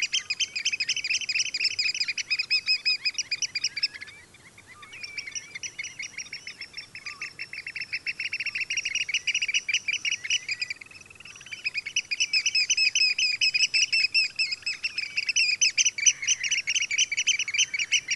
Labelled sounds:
Eurasian Oystercatcher (Haematopus ostralegus)
- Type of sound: flight call